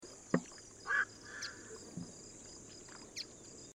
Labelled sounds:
Black-crowned Night Heron (Nycticorax nycticorax)
- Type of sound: flight call
- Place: Marabah, Ragal Almaa, Aseer Province, Saudi Arabia
- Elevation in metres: 340
- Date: 2022-08-20 19:00